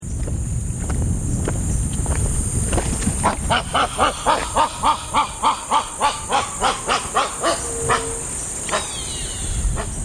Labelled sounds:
Rufescent Tiger Heron (Tigrisoma lineatum)
- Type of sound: alarm call
- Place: Near Trinidad, along the road to Santa Cruz, Beni, Bolivia
- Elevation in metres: 125
- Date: 1997-02-18 10:00